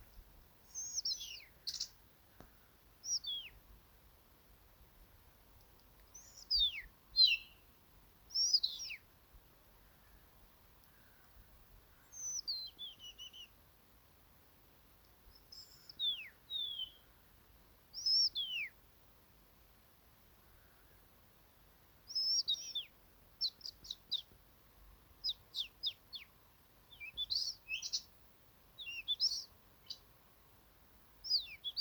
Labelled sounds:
Blyth's Reed Warbler (Acrocephalus dumetorum)
- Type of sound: alarm call, duet
- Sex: male
- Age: adult
- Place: Rälta, Leksand Municipality, Dalarnas län, Sweden
- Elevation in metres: 180
- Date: 2021-06-12 23:00
- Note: Blyth's reed warbler answering me when I am whistling for it close to probable nesting site